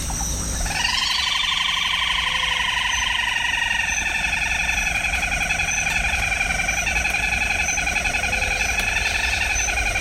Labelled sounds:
Black-banded Crake (Laterallus fasciatus)
- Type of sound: song